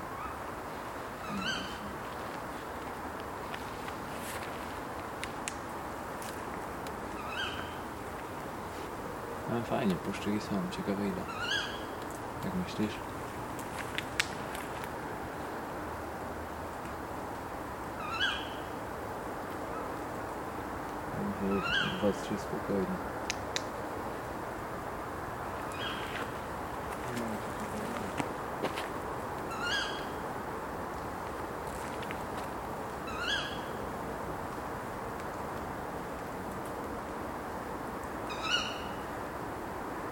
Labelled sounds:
Tawny Owl (Strix aluco)
- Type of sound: call